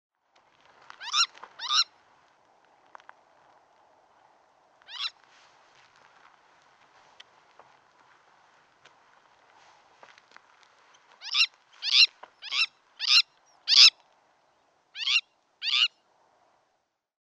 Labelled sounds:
Spot-breasted Lapwing (Vanellus melanocephalus)
- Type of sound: call
- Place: Sanetti Plateau, Bale mountains, Ethiopia
- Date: 2015-12-10 15:00